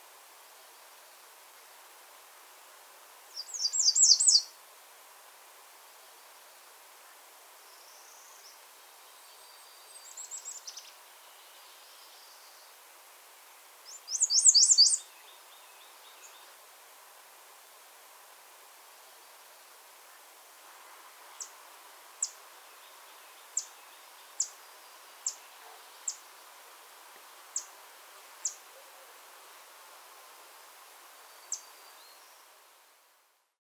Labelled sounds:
American Redstart (Setophaga ruticilla)